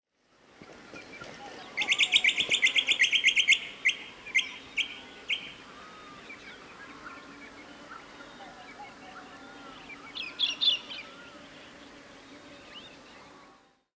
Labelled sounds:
Australian Ringneck (Barnardius zonarius)
- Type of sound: call
- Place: Yathong Nature Reserve, Eastern Boundary, New South Wales, Australia
- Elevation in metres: 190
- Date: 2021-10-06 09:00